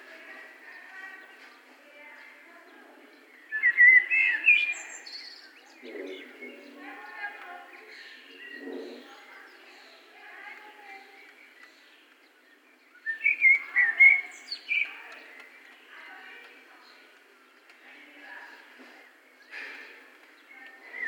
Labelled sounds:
Common Blackbird (Turdus merula)
- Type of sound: song